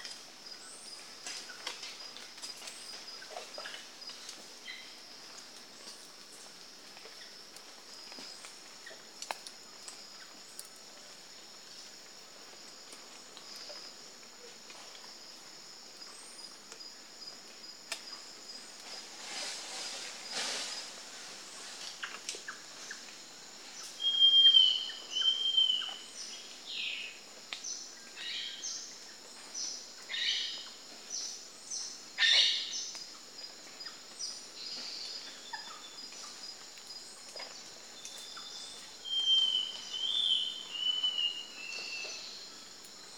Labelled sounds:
Pale-faced Bare-eye (Phlegopsis borbae)
- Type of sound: song